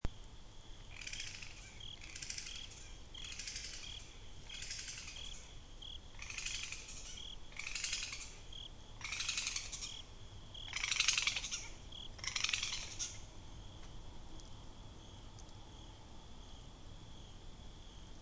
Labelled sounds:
Australian Masked Owl (Tyto novaehollandiae)
- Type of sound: call, possibly adults canoodling
- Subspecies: novaehollandiae
- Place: Margaret River, Shire of Augusta-Margaret River, Western Australia, Australia
- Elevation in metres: 90
- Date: 2018-03-27 02:00